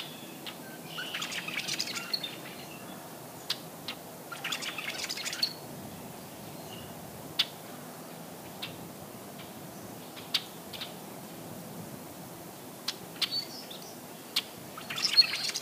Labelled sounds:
Rusty Blackbird (Euphagus carolinus)